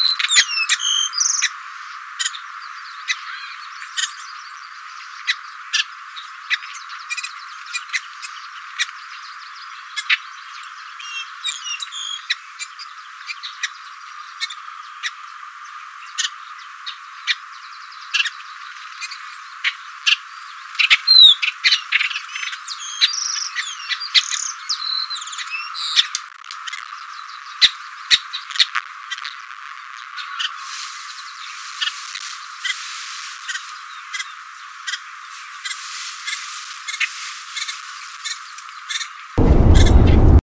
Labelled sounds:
Greyish Baywing (Agelaioides badius)
- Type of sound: song